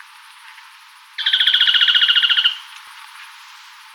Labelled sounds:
Chusquea Tapaculo (Scytalopus parkeri)
- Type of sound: call
- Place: Cajanuma, Parque Nacional Podocarpus, Loja., Ecuador
- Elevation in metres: 2800
- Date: 1998-03-31 00:00